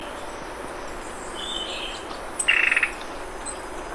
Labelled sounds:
Ochre-faced Tody-Flycatcher (Poecilotriccus plumbeiceps)
- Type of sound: song
- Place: Chapare road, Cochabamba, Bolivia
- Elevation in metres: 1000
- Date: 1994-12-28
- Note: ID certainty 100%. (Archiv. tape 26 side B track 47 seq. A)